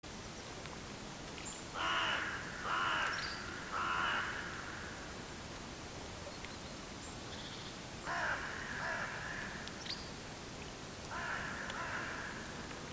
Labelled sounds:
Hooded Crow (Corvus cornix)
- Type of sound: call
- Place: Yurinskiy Rayon, Mari El Republic, Russian Federation
- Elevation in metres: 70
- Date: 2019-08-21 07:30